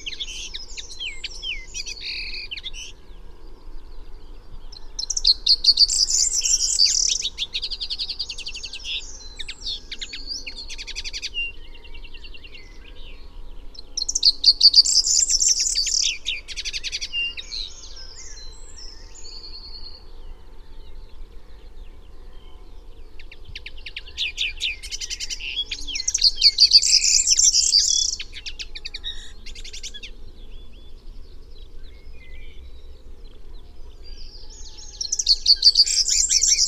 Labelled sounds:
Corn Bunting (Emberiza calandra)
- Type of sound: song